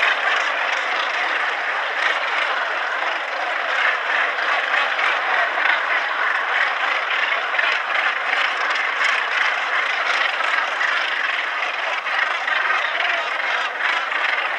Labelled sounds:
Northern Gannet (Morus bassanus)
- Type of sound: call